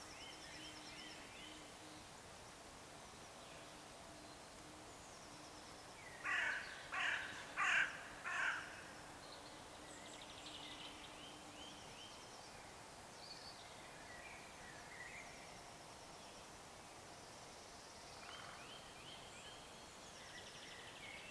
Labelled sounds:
Wood Warbler (Phylloscopus sibilatrix)
- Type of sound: song